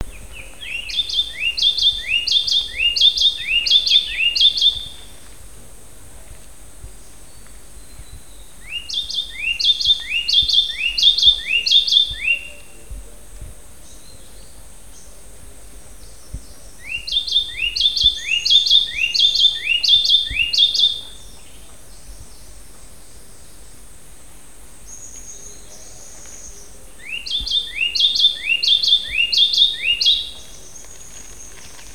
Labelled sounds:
Yellow-cheeked Tit (Machlolophus spilonotus)
- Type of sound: song
- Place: Forested valley near Kalaw, Myanmar
- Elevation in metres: 1500
- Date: 2019-02-20 09:36